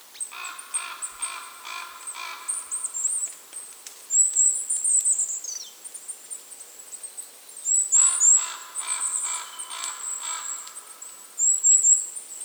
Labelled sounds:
Goldcrest (Regulus regulus)